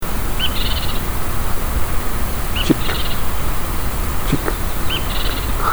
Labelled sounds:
Swainson's Thrush (Catharus ustulatus)
- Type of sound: alarm call
- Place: UBC campus, north shore, Vancouver, BC, Canada
- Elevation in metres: 50
- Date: 2009-07-27 7:00